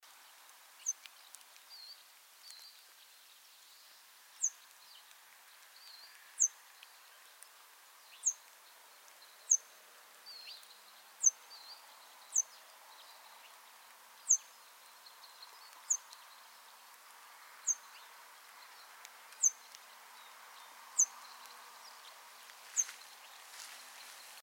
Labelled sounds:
Cirl Bunting (Emberiza cirlus)
- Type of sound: call
- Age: adult
- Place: El Barco de Ávila - Piedrahíta (Alto Tormes y Valle del Corneja) (near Hoyos del Espino), Ávila, Castilla y León, Spain
- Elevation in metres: 1400
- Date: 2022-04-05 18:25